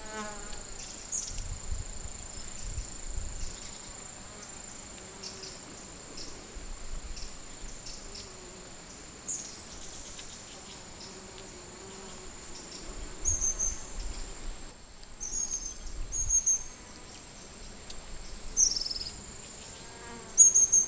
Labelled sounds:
Long-tailed Tit (Aegithalos caudatus)
- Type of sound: call